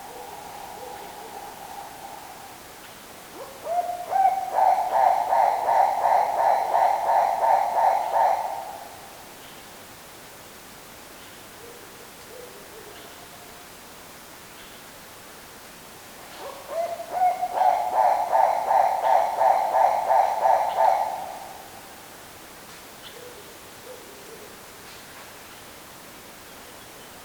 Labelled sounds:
Livingstone's Turaco (Tauraco livingstonii)
- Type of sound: song